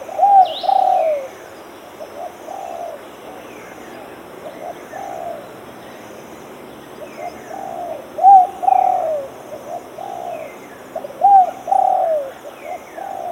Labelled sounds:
Spotted Dove (Spilopelia chinensis)
- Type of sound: song